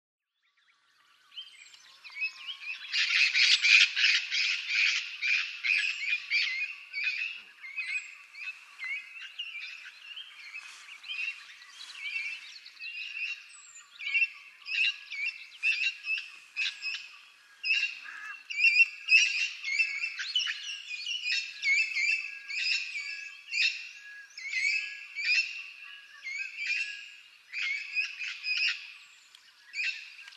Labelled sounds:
Cape Parrot (Poicephalus robustus)
- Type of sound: call
- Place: Creighton area, Kwazulu-Natal, South Africa
- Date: 2014-10-29 06:00
- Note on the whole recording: Alarm call and contact calls